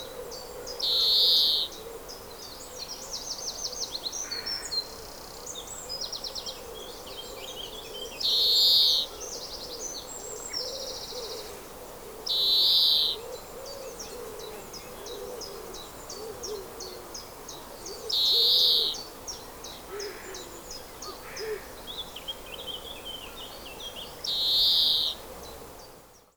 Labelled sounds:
European Greenfinch (Chloris chloris)
- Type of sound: song